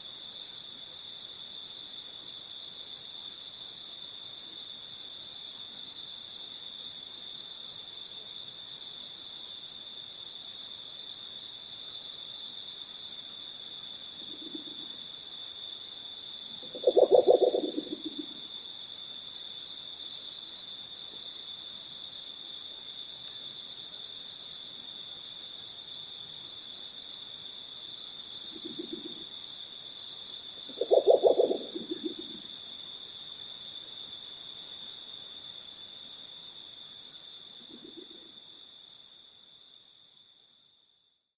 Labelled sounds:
Tawny-browed Owl (Pulsatrix koeniswaldiana)
- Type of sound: song